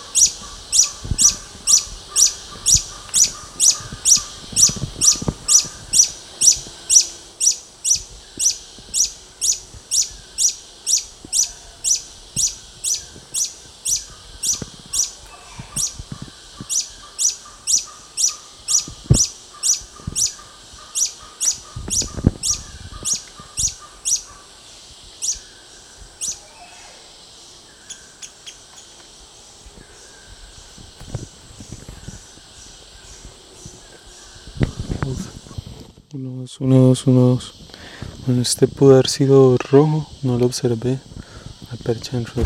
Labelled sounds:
Long-billed Hermit (Phaethornis longirostris)
- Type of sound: song